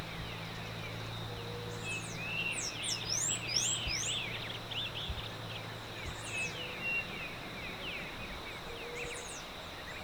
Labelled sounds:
Black-capped Sparrow (Arremon abeillei)
- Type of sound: song
- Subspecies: nigriceps
- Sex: male
- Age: adult
- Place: Cajamarca: Jaen-San Ignacio road, Peru
- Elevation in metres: 1300
- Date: 2022-11-18 06:30